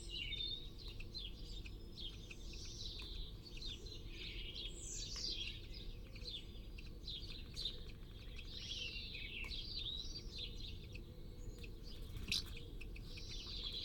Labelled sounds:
Common House Martin (Delichon urbicum)